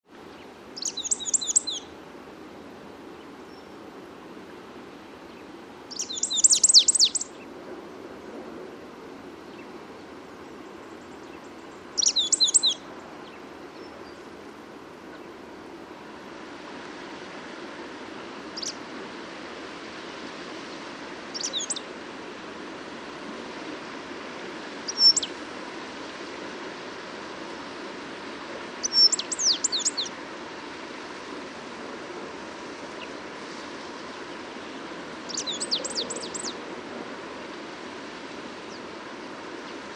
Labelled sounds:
Red-collared Myzomela (Myzomela rosenbergii)
- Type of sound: song
- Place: Lake Habbema, Snow Mountains, Papua, Indonesia
- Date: 2009-07-17